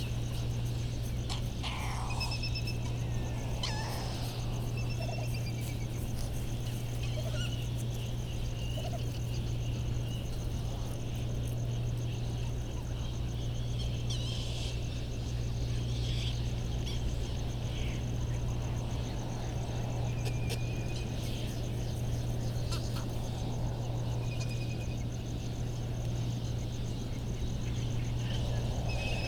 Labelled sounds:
Bonin Petrel (Pterodroma hypoleuca)